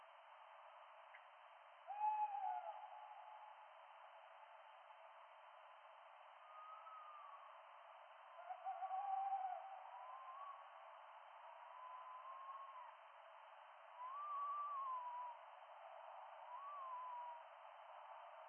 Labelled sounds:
Tawny Owl (Strix aluco)
- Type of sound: call, duet, song
- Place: Finntä (near Valbo), Gävle Municipality, Gävleborgs län, Sweden
- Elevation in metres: 40
- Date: 2024-01-28 05:00